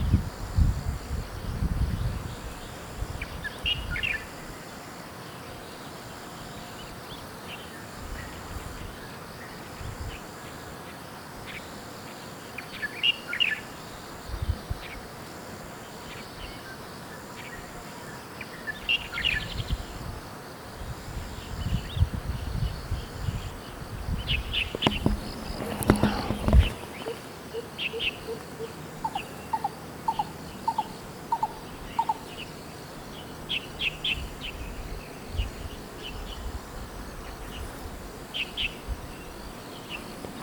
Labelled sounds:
Lesser Coucal (Centropus bengalensis)
- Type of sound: song